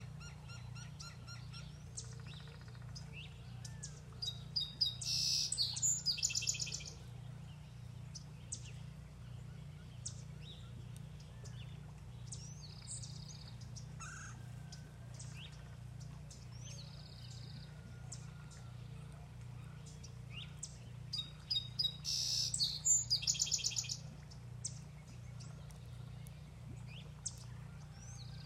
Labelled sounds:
Song Sparrow (Melospiza melodia)
- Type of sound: song
- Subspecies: fallax
- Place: Casa de San Pedro B&B, Hereford, Arizona, United States
- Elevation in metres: 1300
- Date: 2020-03-29 06:30